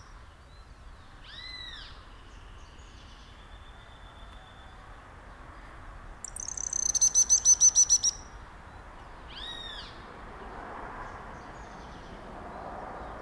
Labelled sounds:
Tufted Tit-Spinetail (Leptasthenura platensis)
- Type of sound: song